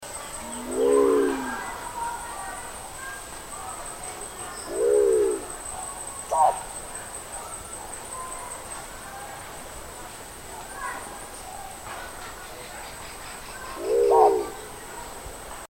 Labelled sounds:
Grey Imperial Pigeon (Ducula pickeringii)
- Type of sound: song
- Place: Palawan; Honda Bay, Pandan Island, Philippines
- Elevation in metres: 5
- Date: 2010-04-23